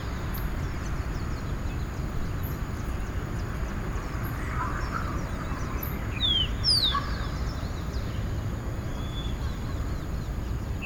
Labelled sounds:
Rufous-collared Sparrow (Zonotrichia capensis)
- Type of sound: song